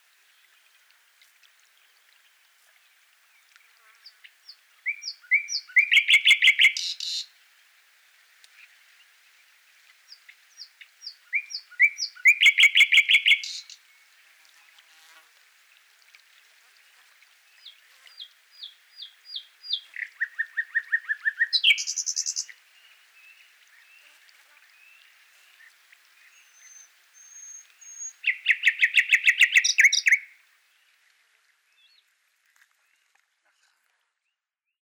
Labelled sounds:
Common Nightingale (Luscinia megarhynchos)
- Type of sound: song